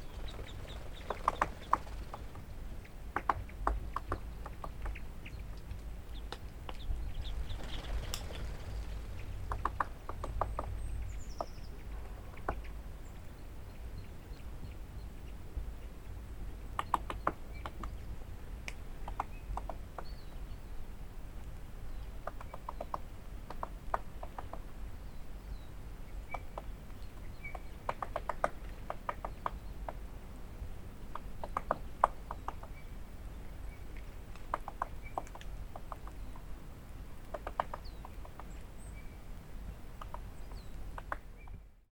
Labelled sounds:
Great Spotted Woodpecker (Dendrocopos major)
- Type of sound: packing